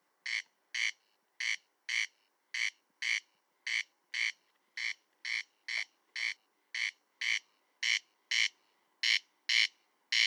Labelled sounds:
Corn Crake (Crex crex)
- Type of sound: song
- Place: Tiercé, Maine-et-Loire, Pays de la Loire, France
- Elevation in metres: 20
- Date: 2019-05-25 02:00